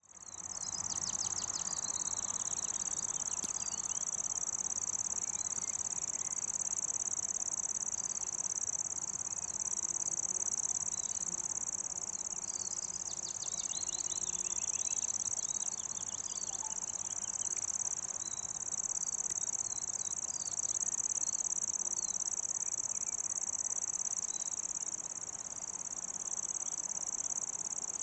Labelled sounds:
Lanceolated Warbler (Locustella lanceolata)
- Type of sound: song
- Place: Bleckåsen, Alsen, Jämtland County, Sweden
- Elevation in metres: 320
- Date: 2011-06-23 15:00